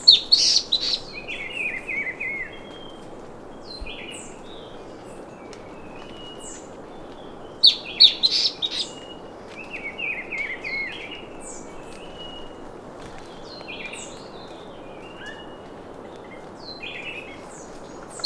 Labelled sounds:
Streak-headed Antbird (Drymophila striaticeps)
- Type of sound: song